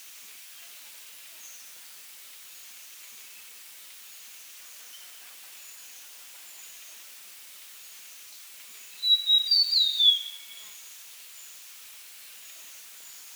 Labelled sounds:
Uganda Woodland Warbler (Phylloscopus budongoensis)
- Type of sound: song